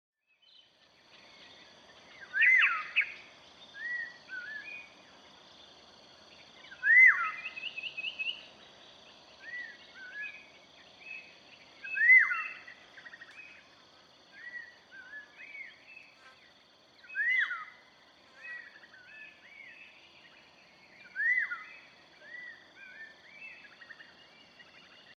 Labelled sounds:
Asian Koel (Eudynamys scolopaceus)
- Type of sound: song
- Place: Kuala Selangor, Selangor, Malaysia
- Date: 2014-06-09 08:00